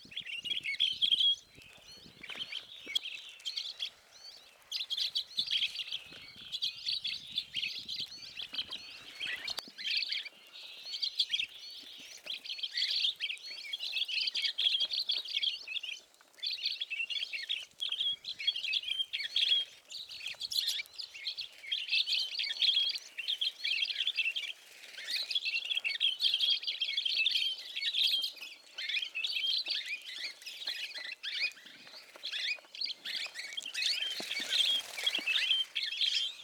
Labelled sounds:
African Crimson-winged Finch (Rhodopechys alienus)
- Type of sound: call